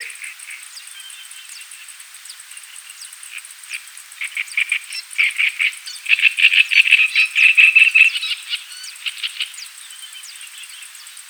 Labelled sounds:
Great Reed Warbler (Acrocephalus arundinaceus)
- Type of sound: song
- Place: Arta, Epirus, Decentralized Administration of Epirus and Western Macedonia, Greece
- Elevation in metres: 10
- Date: 2016-06-15 11:03